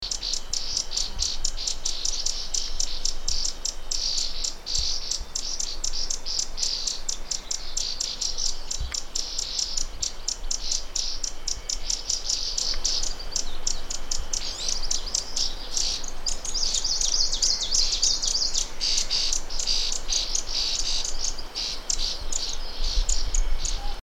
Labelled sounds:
Spectacled Parrotbill (Sinosuthora conspicillata)
- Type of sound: call
- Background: Yellowish-bellied Bush Warbler (calls)
- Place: Tang Jia He Nature Reserve, Sichuan c2100m, China
- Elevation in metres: 2400
- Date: 2012-06-18 14:35